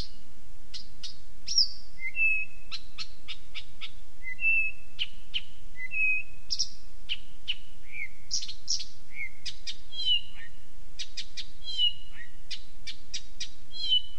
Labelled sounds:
Blyth's Reed Warbler (Acrocephalus dumetorum)
- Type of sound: song